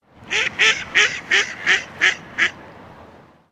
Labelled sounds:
Mallard (Anas platyrhynchos)
- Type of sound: call
- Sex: female
- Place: Jyväskylä, Central Finland, Finland
- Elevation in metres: 80
- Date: 2008-02-17 07:00